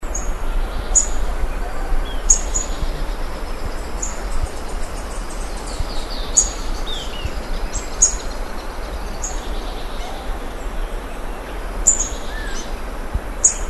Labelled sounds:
White-browed Foliage-gleaner (Anabacerthia amaurotis)
- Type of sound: call
- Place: Itatiaia NP, RJ, Brazil
- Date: 1998-12-08 08:24
- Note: calls, (Hawfinch-like "tit"), foraging in a loose flock, at eye level in a bamboo patch